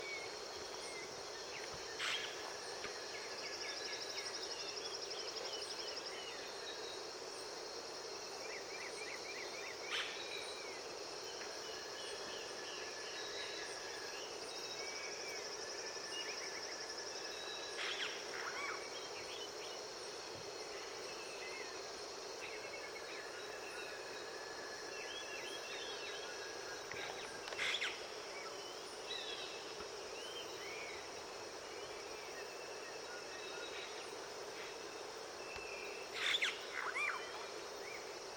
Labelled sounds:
Yellow-rumped Cacique (Cacicus cela)
- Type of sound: song
- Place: Parque Nacional Yasuní, Orellana, Ecuador
- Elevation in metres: 240
- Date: 2015-09-21 06:00
- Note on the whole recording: This recording is part of a recording made at dawn in Yasuni National Park, province of Orellana, Ecuador. I tried to separate the main voices that were heard at that moment. If anyone is interested I have the original recording